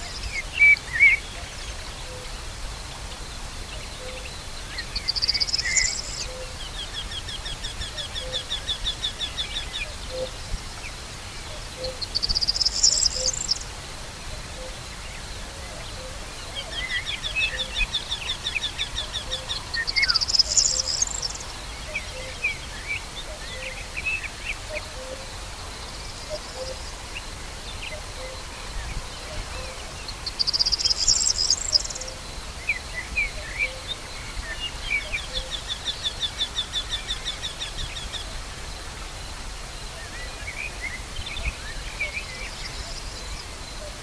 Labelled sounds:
Eurasian Wryneck (Jynx torquilla)
- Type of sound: song